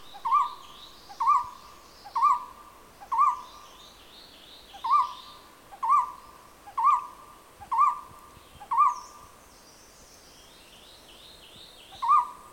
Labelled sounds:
Golden-throated Barbet (Psilopogon franklinii)
- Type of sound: song
- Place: Peninsular Malaysia (near Tanah Rata), Pahang, Malaysia
- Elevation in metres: 1700
- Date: 1983-01-18 10:00
- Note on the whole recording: One in montane forest on Gunung Beremban